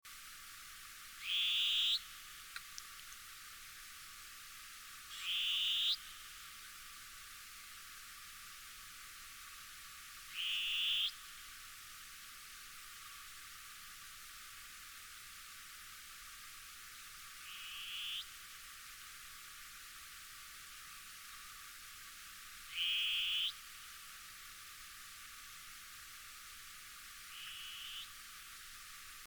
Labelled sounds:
Pacific Long-tailed Cuckoo (Urodynamis taitensis)
- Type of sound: song
- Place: Pakihi, Okarito, New Zealand
- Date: 2004-12-22